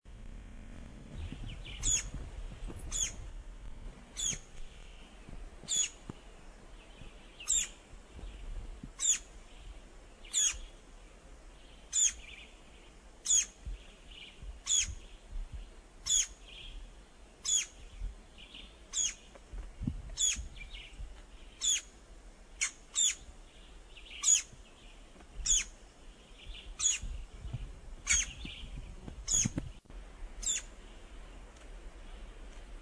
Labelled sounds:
Buff-browed Foliage-gleaner (Syndactyla rufosuperciliata)
- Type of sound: begging call, call
- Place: Reserva Esmeralda, Guaraní, Misiónes, Argentina
- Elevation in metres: 400
- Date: 2004-11-03 09:30